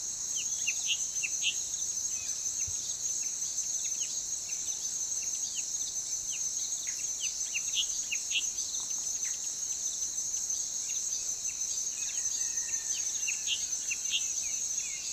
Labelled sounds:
Senegal Batis (Batis senegalensis)
- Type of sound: call
- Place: Ainguel, Guinea
- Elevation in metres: 900
- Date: 2022-05-26 09:00